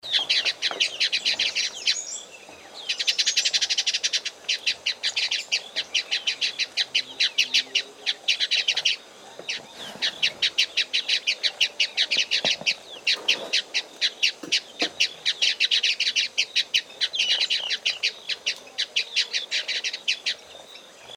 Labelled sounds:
Dusky Indigobird (Vidua funerea)
- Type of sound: call
- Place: Kurisa Moya, Tzaneen, Limpopo, South Africa
- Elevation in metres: 1500
- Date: 2019-01-16 08:00